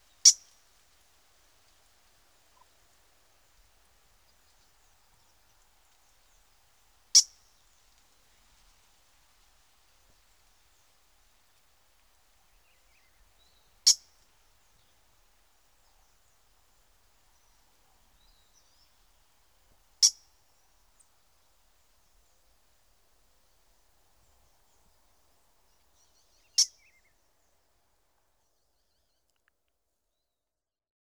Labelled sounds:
Little Cuckoo (Coccycua minuta)
- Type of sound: call